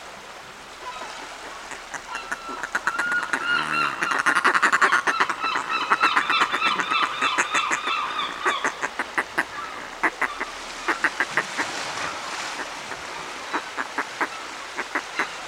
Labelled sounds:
Northern Fulmar (Fulmarus glacialis)
- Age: adult
- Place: Ireland (near Ballylane), Cork, County Cork, Ireland
- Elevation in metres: 90
- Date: 2021-04-12 09:00
- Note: Fulmars calling on cliff face with Herring gull